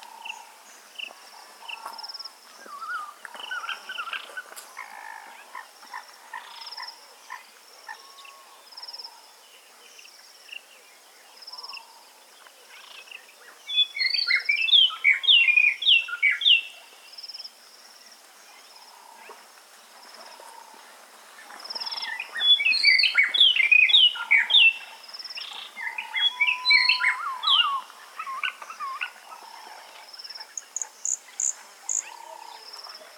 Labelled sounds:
White-browed Robin-Chat (Cossypha heuglini)
- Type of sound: song